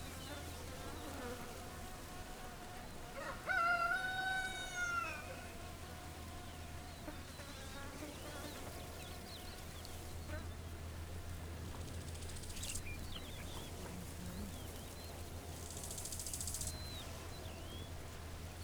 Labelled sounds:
Aegean Match Grasshopper (Ochrilidia pruinosa)
- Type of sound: calling song
- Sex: male
- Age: adult
- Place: Rhodos, coastal area 2km S of Charaki, 2007-06-03 loc1, Greece
- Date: 2007-06-03 11:08